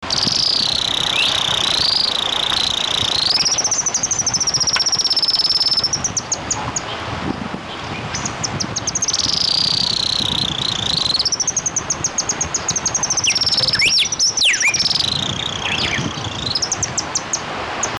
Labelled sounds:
Cream-winged Cinclodes (Cinclodes albiventris)
- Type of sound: song
- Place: Tambomachay - near Cusco city, Peru
- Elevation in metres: 3725
- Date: 2008-01-24 10:30